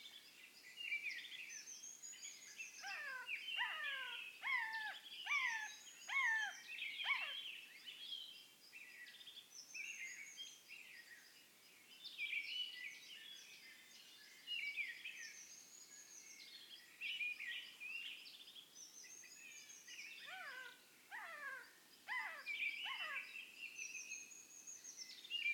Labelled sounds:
Eurasian Jay (Garrulus glandarius)
- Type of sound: call
- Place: Gemeinde Micheldorf (near Micheldorf), Sankt Veit an der Glan District, Carinthia, Austria
- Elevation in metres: 1200
- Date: 2022-04-18 06:30